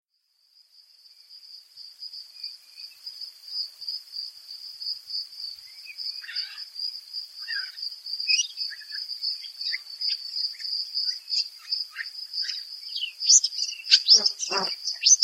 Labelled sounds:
Red-backed Shrike (Lanius collurio)
- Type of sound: song
- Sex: male
- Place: Chernyovi Bachiyi, Koprivshtitsa, Sofia Province, Bulgaria
- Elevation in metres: 1200
- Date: 2017-05-15 16:31
- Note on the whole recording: Immitations of Common Blackbird in 02:32.028, European Goldfinch in 10:28.423, Нawfinch in 11:04.605, Great Tit in 11:43.052, Eurasian Golden Oriole in 11:57.199, Eurasian Tree Sparrow in 12:09.691